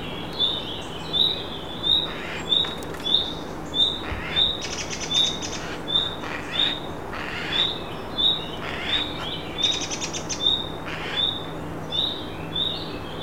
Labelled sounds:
Eurasian Jay (Garrulus glandarius)
- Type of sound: call